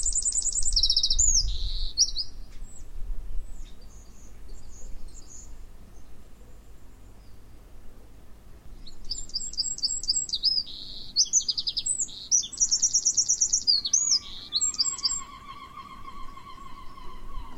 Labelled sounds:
Eurasian Wren (Troglodytes troglodytes)
- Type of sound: song